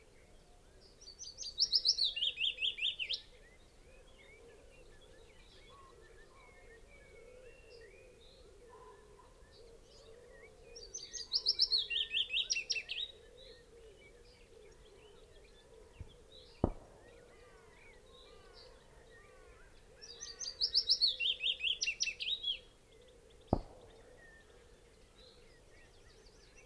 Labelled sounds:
Willow Warbler (Phylloscopus trochilus)
- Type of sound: song